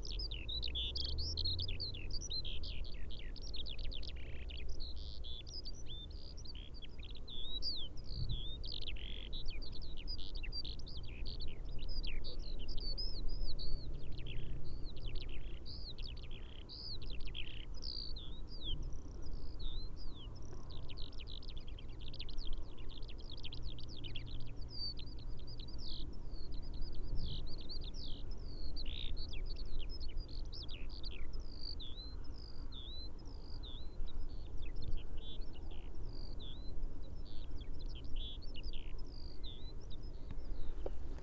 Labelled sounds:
Eurasian Skylark (Alauda arvensis)
- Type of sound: song